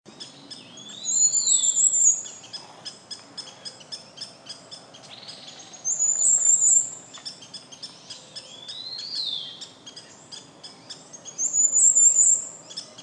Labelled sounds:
Sunda Warbler (Phylloscopus grammiceps)
- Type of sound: song
- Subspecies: sumatrensis
- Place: Sumatra, Gunung Kerinci, Indonesia
- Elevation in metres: 2200
- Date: 2018-07-05 08:30